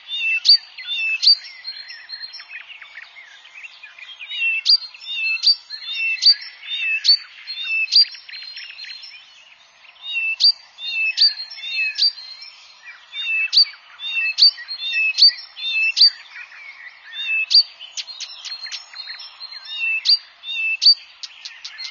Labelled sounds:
Blyth's Reed Warbler (Acrocephalus dumetorum)